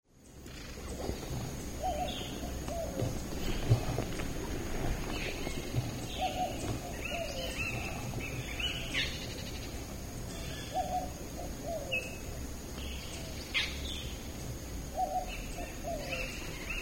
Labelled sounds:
White-winged Dove (Zenaida asiatica)
- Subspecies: mearnsi
- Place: motagua valley, Guatemala
- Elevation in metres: 300
- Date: 2011-01-16 07:00
- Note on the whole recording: Dry thorn scrub. River gallery